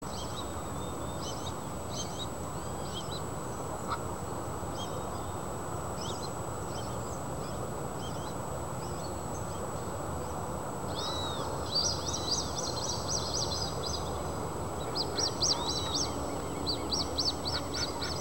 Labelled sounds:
Brazilian Teal (Amazonetta brasiliensis)
- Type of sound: call
- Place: 07001 Arroio Santa Bárbara - Pelotas, Rio Grande do Sul, Brazil
- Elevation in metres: 0
- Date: 2007-06-17 09:32